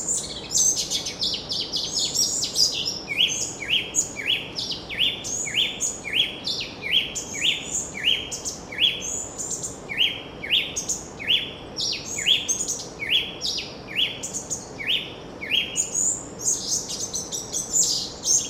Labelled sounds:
Ochre-breasted Tanager (Chlorothraupis stolzmanni)
- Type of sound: song